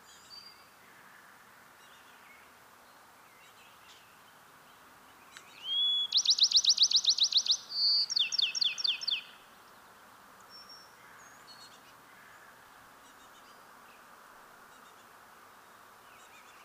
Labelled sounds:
Bachman's Sparrow (Peucaea aestivalis)
- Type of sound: song